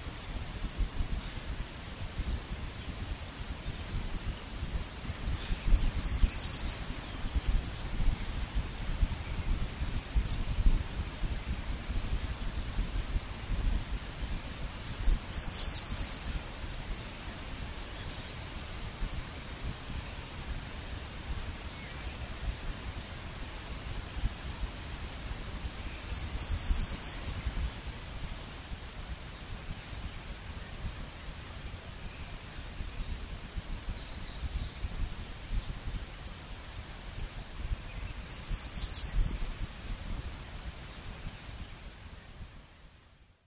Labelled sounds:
Short-toed Treecreeper (Certhia brachydactyla)
- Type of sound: song